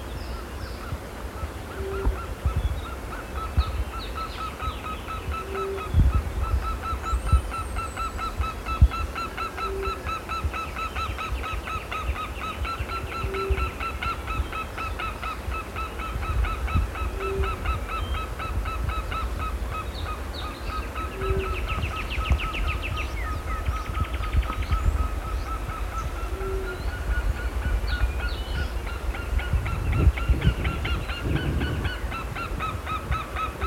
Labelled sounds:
Bearded Guan (Penelope barbata)
- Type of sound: call